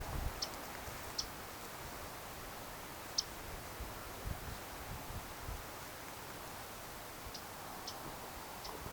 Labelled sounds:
Myrtle Warbler (Setophaga coronata)
- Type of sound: call
- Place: Avalon High Dunes, Avalon, Cape May County, New Jersey, United States
- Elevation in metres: 0
- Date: 2017-01-19 14:47